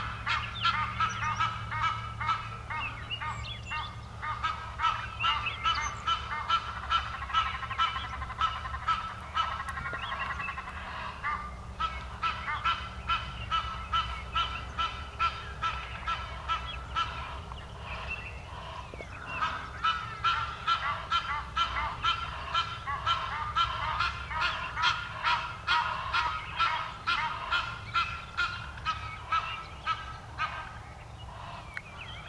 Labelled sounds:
Egyptian Goose (Alopochen aegyptiaca)
- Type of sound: call